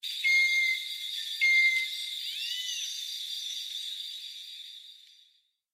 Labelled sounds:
Whistling Heron (Syrigma sibilatrix)
- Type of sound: call
- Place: Reserva Ecológica de Guapi Açu (REGUA), RJ, Brazil
- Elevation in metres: 30
- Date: 2015-08-22 07:30